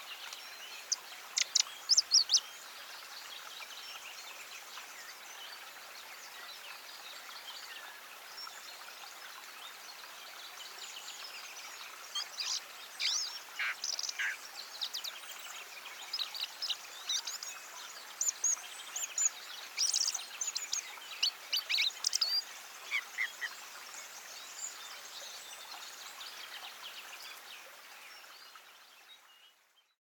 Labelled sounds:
Song Thrush (Turdus philomelos)
- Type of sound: subsong